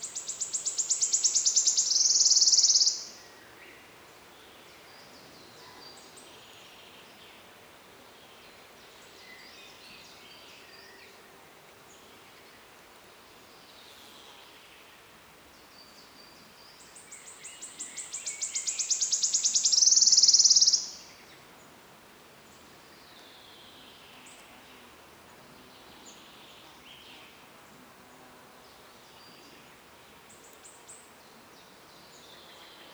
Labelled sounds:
Wood Warbler (Phylloscopus sibilatrix)
- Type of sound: song